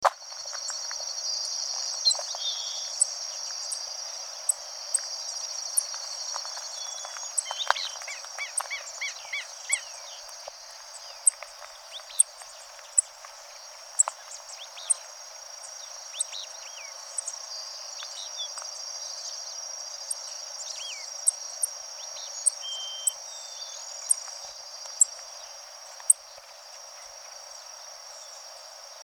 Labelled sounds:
Grassland Yellow Finch (Sicalis luteola)
- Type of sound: call
- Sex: male
- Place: São José dos Campos, São Paulo, Brazil
- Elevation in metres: 550
- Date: 2011-12-29 09:00